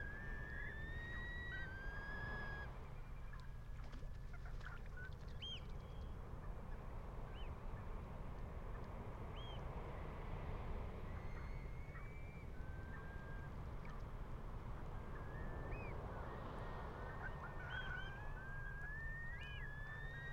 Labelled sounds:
Eurasian Whimbrel (Numenius phaeopus)
- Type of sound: call